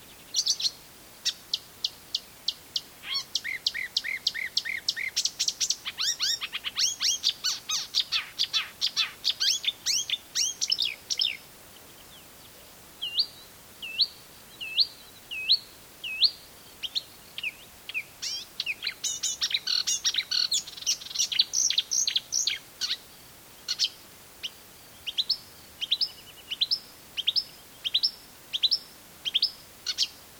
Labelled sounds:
Marsh Warbler (Acrocephalus palustris)
- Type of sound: song